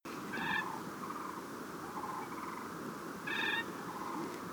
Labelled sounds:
Siberian Crane (Leucogeranus leucogeranus)
- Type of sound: call
- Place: Allaikhovsky District, Sakha Republic, Russian Federation
- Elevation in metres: 10
- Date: 2017-07-08 19:30
- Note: High pass filter (400Hz, 6dB)